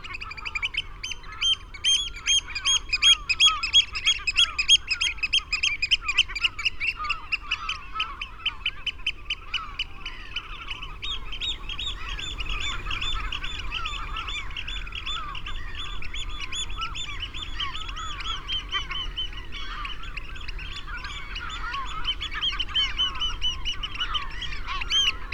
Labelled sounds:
Eurasian Oystercatcher (Haematopus ostralegus)